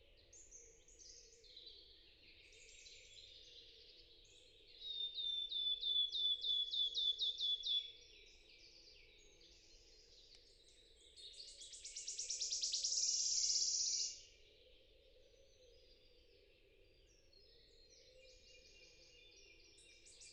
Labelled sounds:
Wood Warbler (Phylloscopus sibilatrix)
- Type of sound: song